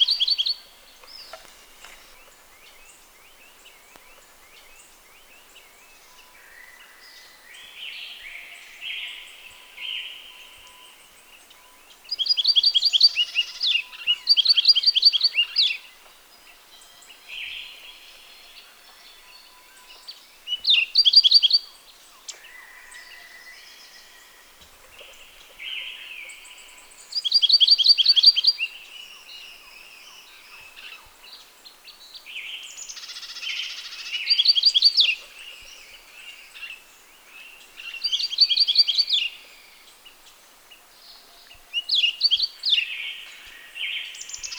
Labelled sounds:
Olive Warbler (Peucedramus taeniatus)
- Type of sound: song